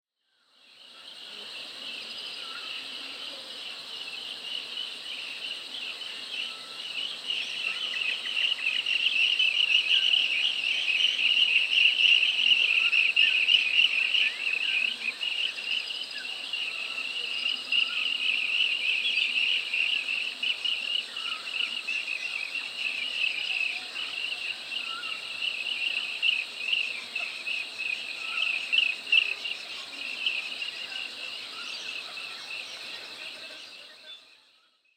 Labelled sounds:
Rainbow Bee-eater (Merops ornatus)
- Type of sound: flight call
- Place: Artemis Station, Queensland, Australia
- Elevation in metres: 110
- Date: 2018-08-28 17:30